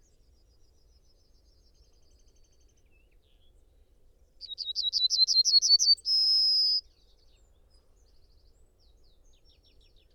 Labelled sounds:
Yellowhammer (Emberiza citrinella)
- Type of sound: song